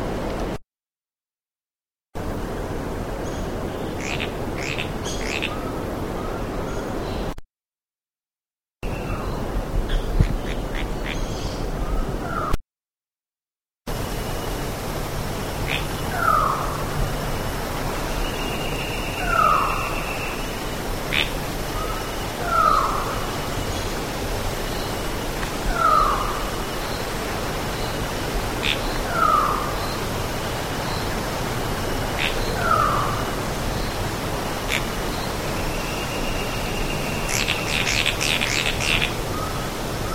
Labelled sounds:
Black-tailed Tityra (Tityra cayana)